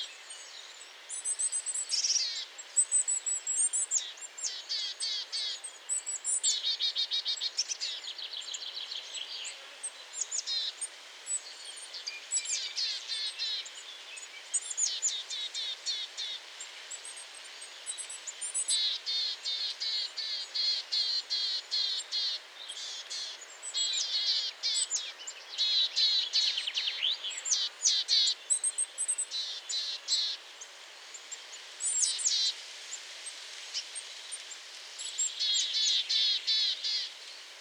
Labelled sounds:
Willow Tit (Poecile montanus)